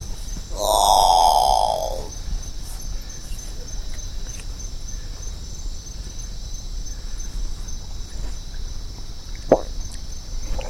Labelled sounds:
Great Potoo (Nyctibius grandis)
- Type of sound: song
- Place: Las Guacamayas, Chiapas, Mexico
- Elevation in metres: 160
- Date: 2011-02-14 18:50